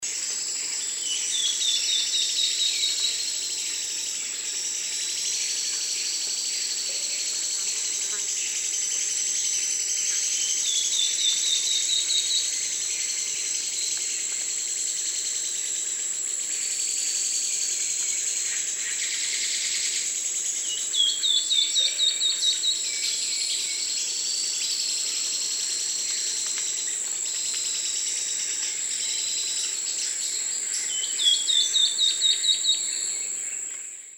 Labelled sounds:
Long-winged Antwren (Myrmotherula longipennis)
- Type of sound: song
- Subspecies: paraensis
- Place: Pousada Thaimaçu. Rio São Benedito, Brazil
- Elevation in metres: 250
- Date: 2003-04-09 08:43